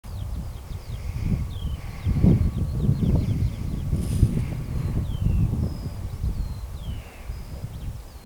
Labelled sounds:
Eurasian Skylark (Alauda arvensis)
- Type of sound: song
- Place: Petriano, Provincia di Pesaro e Urbino, Marche, Italy
- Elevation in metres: 190
- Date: 2016-04-22 18:00
- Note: On the cultivated hills, at 90% with field. Can be an Emberiza calandra (corn bunting)?Or what?